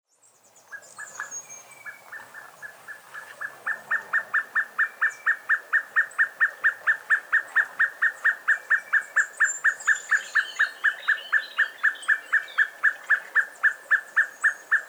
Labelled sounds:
Blackish Tapaculo (Scytalopus latrans)
- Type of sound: call
- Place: Parque Natural Los Nevados, Colombia
- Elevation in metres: 3300
- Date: 2017-02-10 16:07